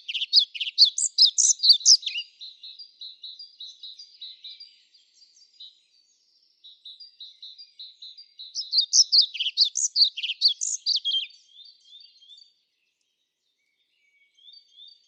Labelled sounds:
European Pied Flycatcher (Ficedula hypoleuca)
- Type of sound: song